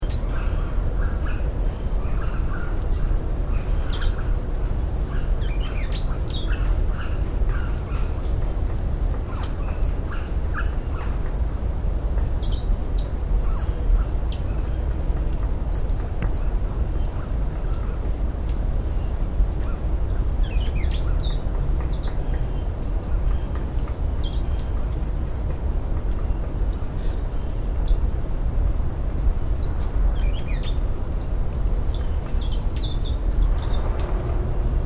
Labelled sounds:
Stripe-throated Hermit (Phaethornis striigularis)
- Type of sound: song
- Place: Parque Yaguarundi, Mexico
- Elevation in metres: 20
- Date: 2011-01-30